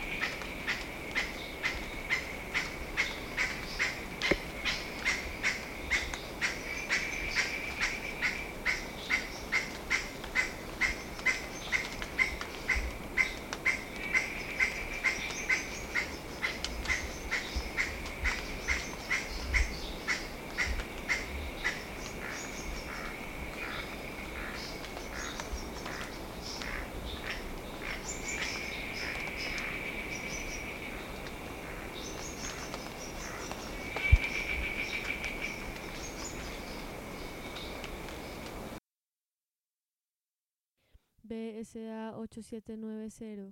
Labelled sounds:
White-throated Toucanet (Aulacorhynchus albivitta)
- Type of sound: song